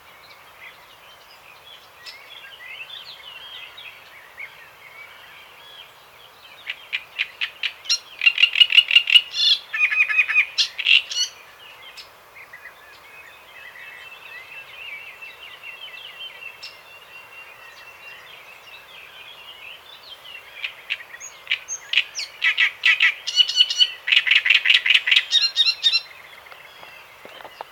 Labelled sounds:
Great Reed Warbler (Acrocephalus arundinaceus)
- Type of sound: song